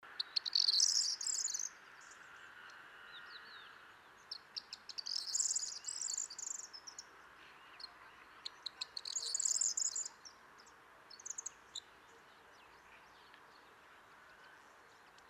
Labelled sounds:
Corn Bunting (Emberiza calandra)
- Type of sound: call, song
- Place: Aiguamolls de la bòbila, Santpedor, el Bages, Catalunya, Spain
- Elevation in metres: 300
- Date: 2017-10-29 09:30